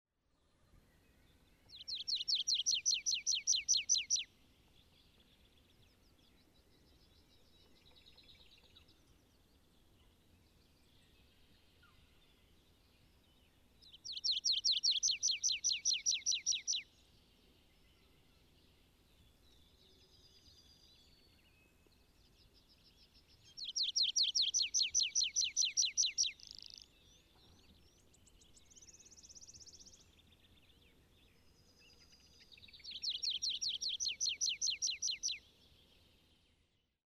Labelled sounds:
Tree Pipit (Anthus trivialis)
- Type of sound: song
- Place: Knyszyn Forest (near Kopna Góra), Podlaskie, Poland
- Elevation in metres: 160
- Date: 2018-04-20 07:30
- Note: habitat: temperate coniferous forest, forest edge